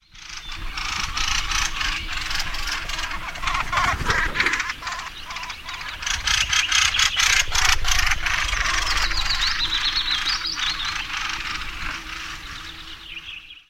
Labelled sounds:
Fieldfare (Turdus pilaris)
- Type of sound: alarm call
- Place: Pyhäjärvi, Konnevesi, Central Finland, Finland
- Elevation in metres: 110
- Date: 2009-05-22 07:00